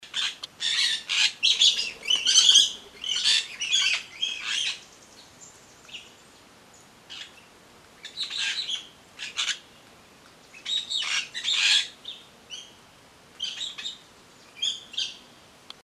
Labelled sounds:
Socorro Parakeet (Psittacara brevipes)
- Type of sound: call
- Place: Isla Socorro--Evermann huerta, Mexico
- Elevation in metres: 600
- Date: 2017-07-18 14:30
- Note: Un grupo de Periquito de Socorro en el monte Evermann